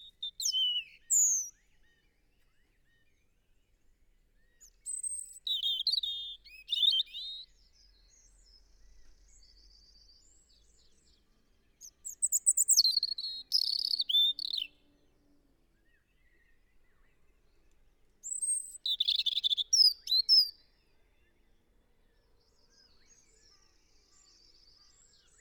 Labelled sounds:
European Robin (Erithacus rubecula)
- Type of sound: song